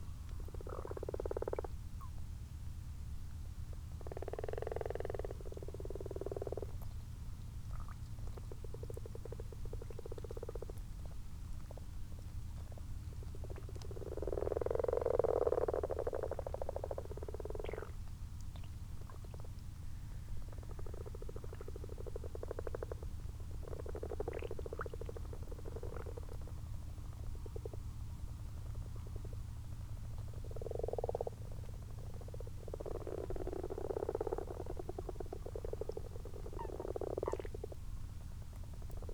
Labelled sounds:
Common Frog (Rana temporaria)
- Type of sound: advertisement call